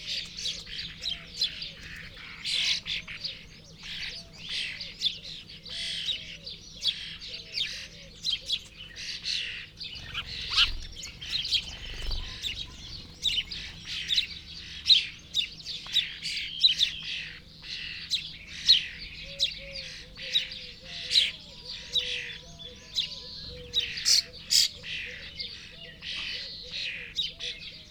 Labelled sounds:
Common Starling (Sturnus vulgaris)